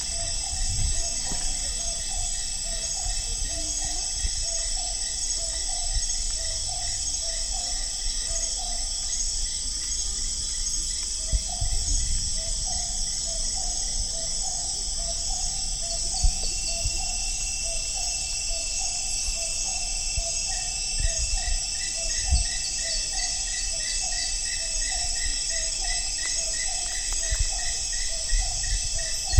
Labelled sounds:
Marbled Wood Quail (Odontophorus gujanensis)
- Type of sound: song
- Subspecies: buckleyi
- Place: Orellana, Ecuador
- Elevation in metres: 240
- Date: 2014-10-18 18:30
- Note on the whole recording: Distant song, recorded from the Maxus Road